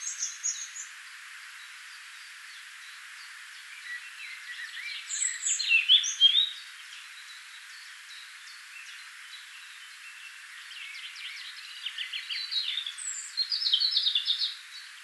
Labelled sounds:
European Robin (Erithacus rubecula)
- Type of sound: song